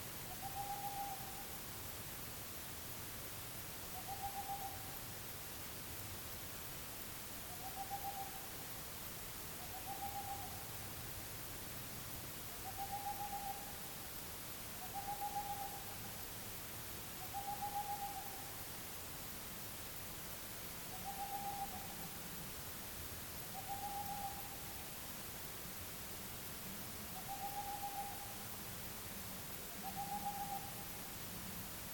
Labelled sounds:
Boreal Owl (Aegolius funereus)
- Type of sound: song